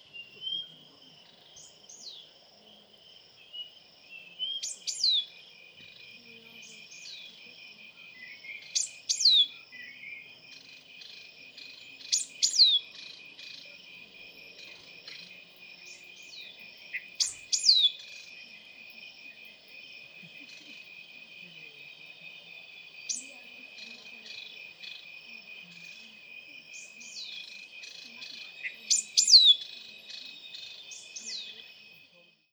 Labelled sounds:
Kurrichane Thrush (Turdus libonyana)
- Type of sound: call